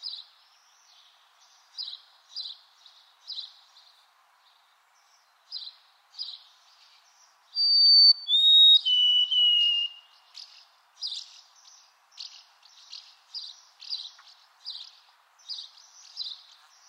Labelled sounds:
White-throated Sparrow (Zonotrichia albicollis)
- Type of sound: song